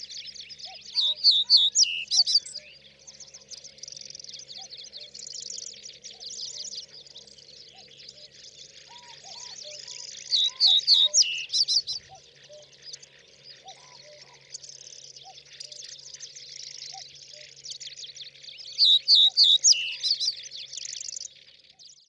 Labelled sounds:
Common Reed Bunting (Emberiza schoeniclus)
- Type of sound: song